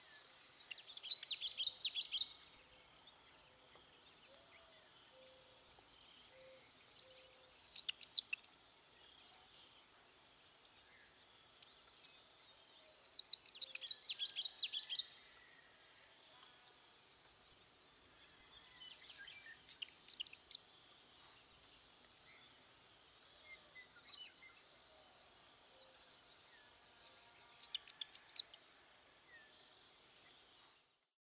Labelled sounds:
California Towhee (Melozone crissalis)
- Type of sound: song